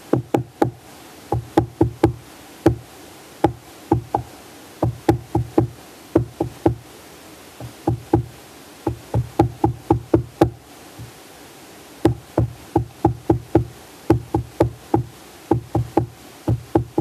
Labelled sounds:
Black Woodpecker (Dryocopus martius)
- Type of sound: drumming